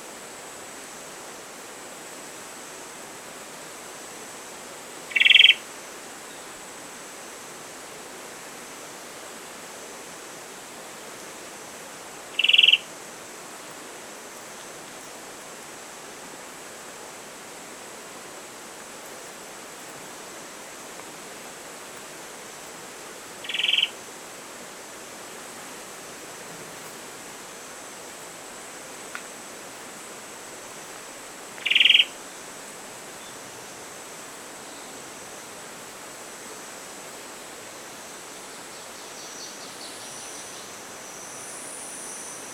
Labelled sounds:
Bay Wren (Cantorchilus nigricapillus)
- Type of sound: call